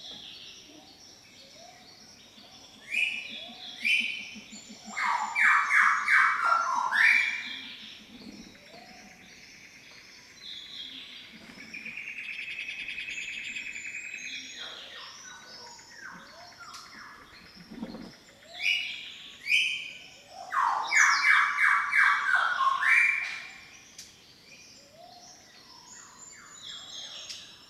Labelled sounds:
Albert's Lyrebird (Menura alberti)
- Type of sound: song